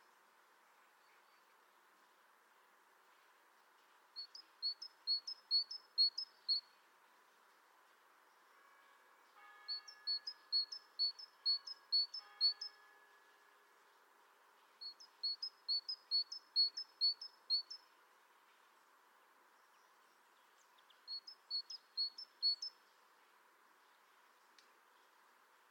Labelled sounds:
Great Tit (Parus major)